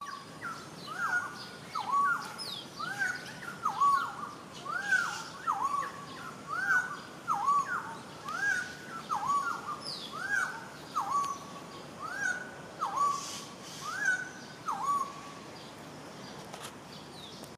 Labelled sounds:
New Guinea Friarbird (Philemon novaeguineae)
- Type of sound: call, song
- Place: Holiday Inn Gardens, Port Moresby, National Capital District, Papua New Guinea
- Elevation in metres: 60
- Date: 2016-01-18 09:00
- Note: This bird call/song was observed on several occasions in the grounds of Port Moresby's Holiday Inn over a 4 month period (during which I was living in another part of POM). I also observed/heard this bird in a coastal area 60km to the south. On all occasions the bird was in high canopy areas in large palm trees and was only seen fleetingly (despite best efforts!) and seen to be fairly drab in colour. I've searched all over this site for clues but none so far (except maybe in the background of one recording from Varirata. The recording was taken on my iPhone (sorry) and is unmodified. Thanks! Ben